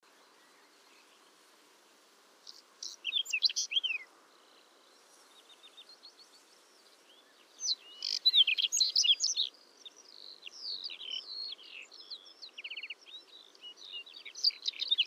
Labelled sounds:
Whinchat (Saxicola rubetra)
- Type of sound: song
- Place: Peize, Noordenveld, Drenthe, Netherlands
- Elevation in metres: 0
- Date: 2015-06-23 08:30